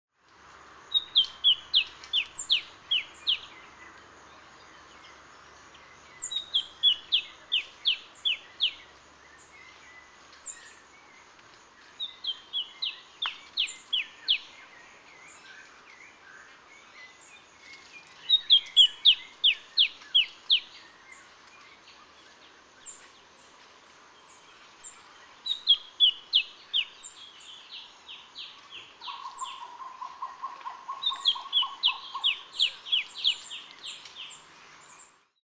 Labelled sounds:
Splendid Sunbird (Cinnyris coccinigastrus)
- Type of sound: song
- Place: Kombo Central, West Coast Region, Gambia
- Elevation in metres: 20
- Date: 2018-06-17 10:15